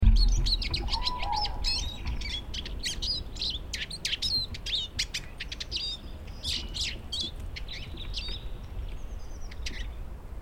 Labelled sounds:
Eurasian Siskin (Spinus spinus)
- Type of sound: call, song
- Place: Gmina Lipowiec Kościelny (near Lewiczyn), Mława County, Masovian Voivodeship, Poland
- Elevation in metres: 160
- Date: 2014-03-11 10:00
- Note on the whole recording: Habitat: coniferous forest (larch & pine). Bird mimics the calls of: Hirundo rustica 00:0.817, 1:43.328, Sitta europea 00:3.596, 00:31.556, 00:53.476, 1:11.058, 1:23.573, Parus major 00:04.891, Sturnus vulgaris 00:06.171, 1:21, Acanthis flammea 00:15.740, 00:54.286, 1:26.987, Dendrocopos major 00:17.953, 00:39.483, 1:14.719, Carduelis carduelis 00:21.695, 1:18.427, Lophophanes cristatus 00:32.218, 1:10.022, 1:15.530, Loxia curvirostra 00:39.928, 00:47.660, 1:36.900, Pica pica 00:51.621, Hippolais icterina 1:16.056, Linaria canabina 1:21.358